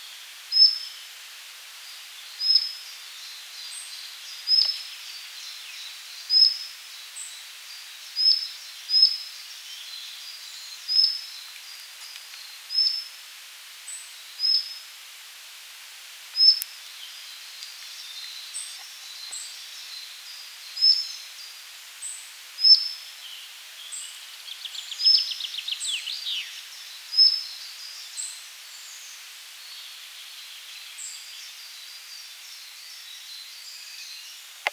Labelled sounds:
Collared Flycatcher (Ficedula albicollis)